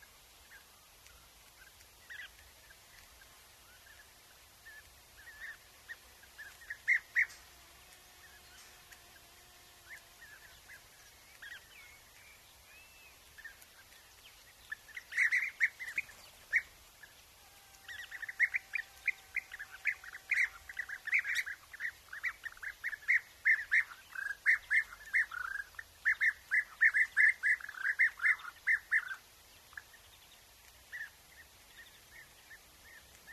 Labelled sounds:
European Bee-eater (Merops apiaster)